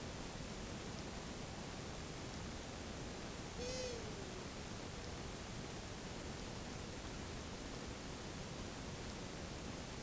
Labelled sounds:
Long-eared Owl (Asio otus)
- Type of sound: song